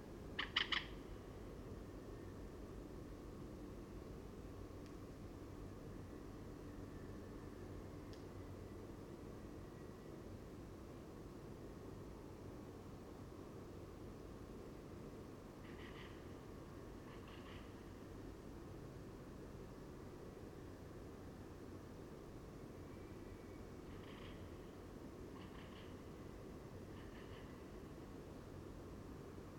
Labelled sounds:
Common Moorhen (Gallinula chloropus)
- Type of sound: nocturnal flight call